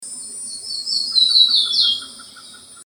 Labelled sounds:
Fan-tailed Warbler (Basileuterus lachrymosus)
- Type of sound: song
- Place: Ecoparque El Espino Santa Tecla, La Libertad, El Salvador
- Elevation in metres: 1100
- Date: 2014-05-11 09:55